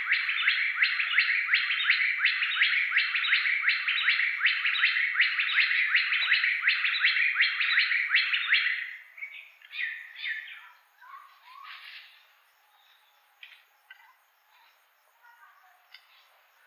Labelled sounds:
Stone Partridge (Ptilopachus petrosus)
- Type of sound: song